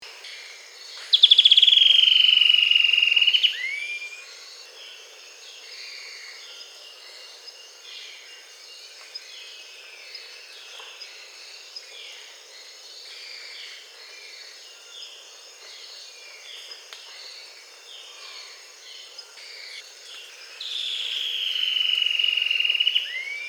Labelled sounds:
Spix's Woodcreeper (Xiphorhynchus spixii)
- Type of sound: song
- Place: Cristalino Jungle Lodge, MT, Brazil
- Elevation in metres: 250
- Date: 2009-10-06 05:30